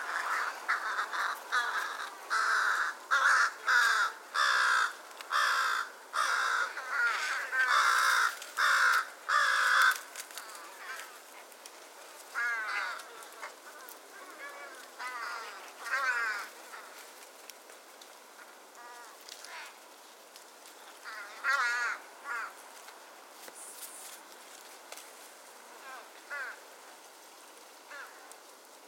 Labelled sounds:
American Crow (Corvus brachyrhynchos)
- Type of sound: call